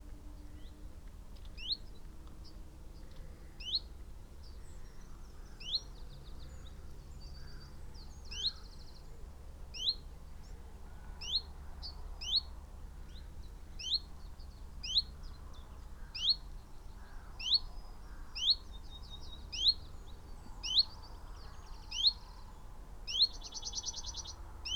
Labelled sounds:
Common Chiffchaff (Phylloscopus collybita)
- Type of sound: call, song
- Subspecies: collybita
- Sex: female, male
- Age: adult
- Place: Ryedale District (near Helperthorpe), North Yorkshire, England, United Kingdom
- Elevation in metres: 80
- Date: 2022-07-17 06:54
- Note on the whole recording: Chiffchaff song ... call ... xlr SASS on tripod to Zoom H5 ... male singing ... calling ... in tree almost above nest ... female calling when visiting nest site on food runs ... not edited ... background noise ... welcome back the distant peacock